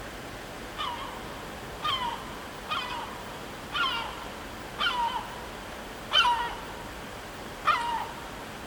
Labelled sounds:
Yellow-legged Gull (Larus michahellis)
- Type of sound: call, flight call
- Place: Genova, Città Metropolitana di Genova, Liguria, Italy
- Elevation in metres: 10
- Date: 2020-10-28 02:27